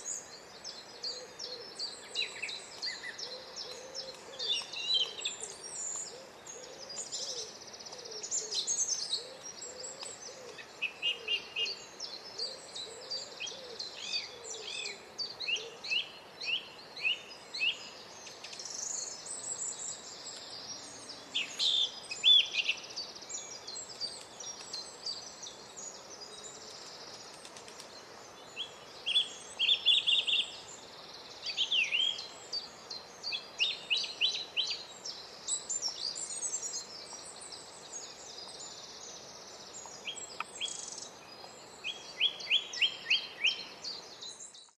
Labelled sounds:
Song Thrush (Turdus philomelos)
- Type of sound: song